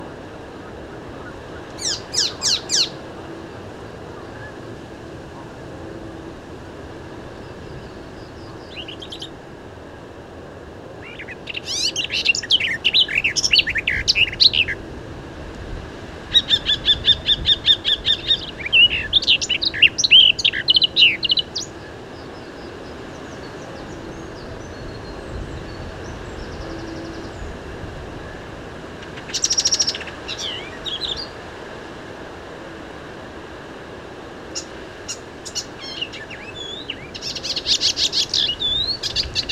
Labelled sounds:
Icterine Warbler (Hippolais icterina)
- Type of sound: song
- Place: Oudewater, Lopik, Utrecht, Netherlands
- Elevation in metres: 0
- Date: 2021-05-23 10:15